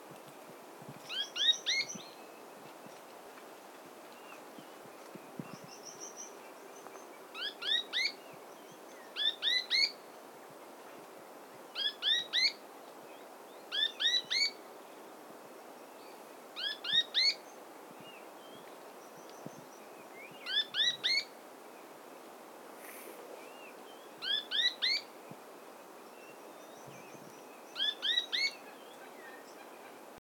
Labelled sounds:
Rufous Spinetail (Synallaxis unirufa)
- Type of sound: call